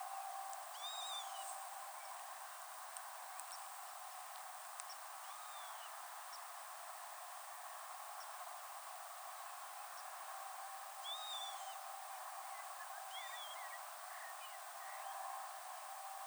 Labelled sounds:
Northern Lapwing (Vanellus vanellus)
- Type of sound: call
- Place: Uckermark (near Angermünde), gryfiński, Brandenburg, Germany
- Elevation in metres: 60
- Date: 2024-03-14 18:52